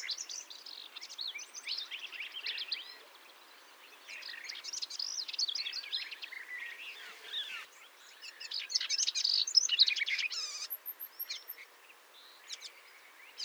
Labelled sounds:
House Wren (Troglodytes aedon)